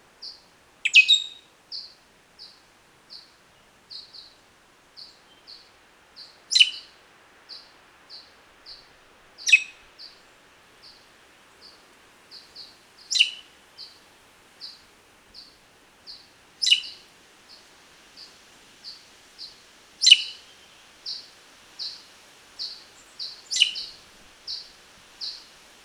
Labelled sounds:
Crescent Honeyeater (Phylidonyris pyrrhopterus)
- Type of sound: call